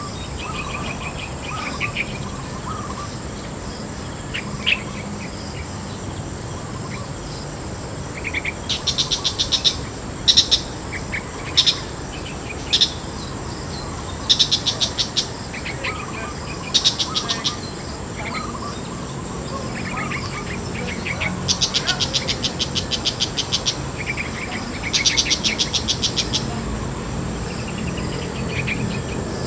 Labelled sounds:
Brown Shrike (Lanius cristatus)
- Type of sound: call